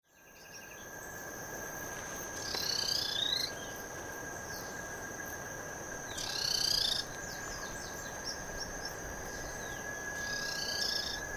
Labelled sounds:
Rufous-breasted Wren (Pheugopedius rutilus)
- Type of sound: call
- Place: Merida, Rio Frio valley, Venezuela
- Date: 2008-08-30